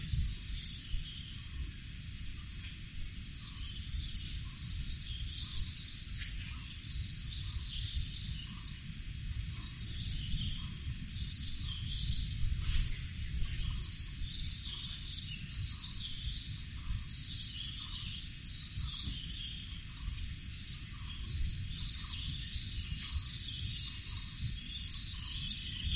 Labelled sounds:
Rufous-vented Niltava (Niltava sumatrana)
- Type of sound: song
- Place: Mount Kerinci, West Sumatra, Sumatra, Indonesia
- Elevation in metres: 2100
- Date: 2015-02-28 14:30